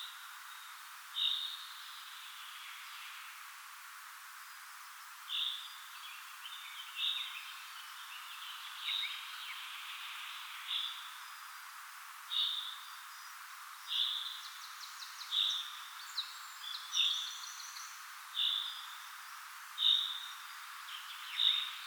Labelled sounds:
Common Chaffinch (Fringilla coelebs)